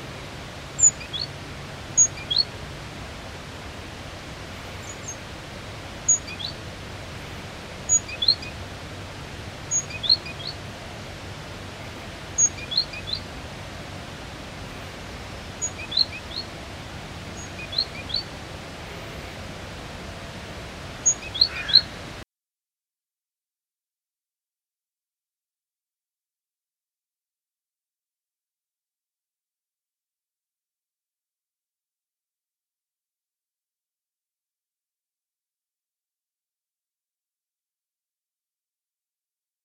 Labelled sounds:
Great Tit (Parus major)
- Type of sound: call